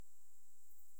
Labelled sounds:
Dark Bush-cricket (Pholidoptera griseoaptera)
- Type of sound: calling song
- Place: Vaals, Vijlen, Groenenweg, Netherlands
- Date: 2017-09-16 00:00